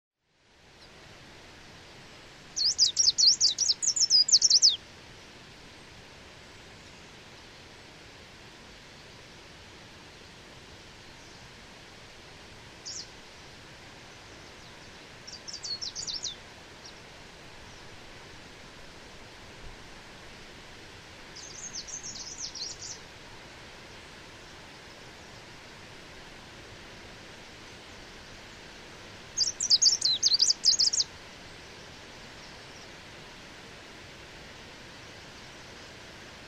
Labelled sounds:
Greenish Warbler (Phylloscopus trochiloides)
- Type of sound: song and call
- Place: Ile Alatau NP--Kaskelen Valley, Kazakhstan
- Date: 2023-05-17 08:00